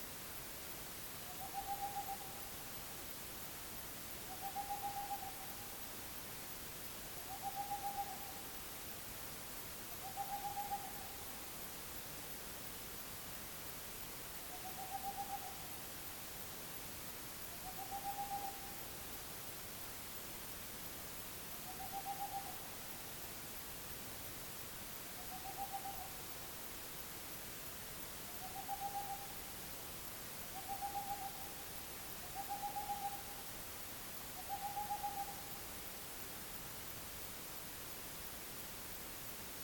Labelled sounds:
Boreal Owl (Aegolius funereus)